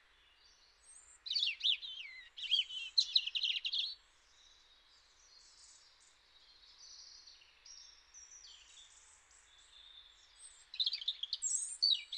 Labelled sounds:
European Robin (Erithacus rubecula)